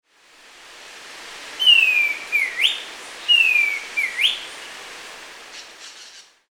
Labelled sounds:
Varzea Schiffornis (Schiffornis major)
- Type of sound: canto
- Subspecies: major
- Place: Várzeas da Balsa, Brazil
- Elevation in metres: 55
- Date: 2018-07-10 10:00